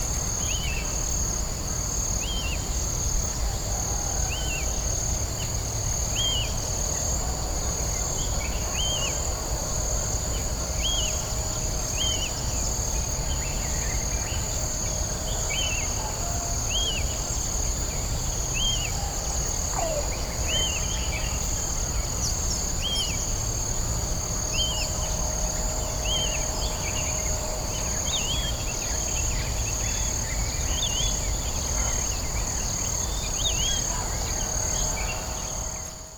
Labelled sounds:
Yellow-throated Longclaw (Macronyx croceus)
- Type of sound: song
- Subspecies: croceus
- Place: Botanical Gardens Entebbe, Wakisso District, Uganda
- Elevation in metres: 1100
- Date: 2013-06-09 07:30